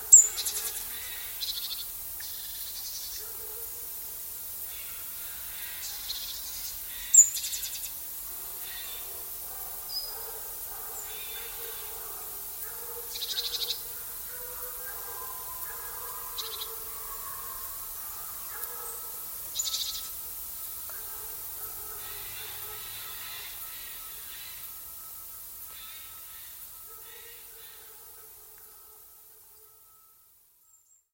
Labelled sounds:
Great Tit (Parus major)
- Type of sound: call
- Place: Briteiros (Santo Estêvão), Guimarães, Braga, Portugal
- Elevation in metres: 130
- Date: 2022-10-05 11:47